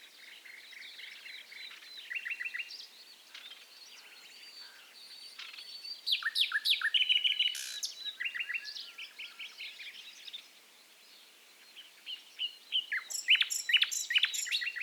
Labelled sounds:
Common Nightingale (Luscinia megarhynchos)
- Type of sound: song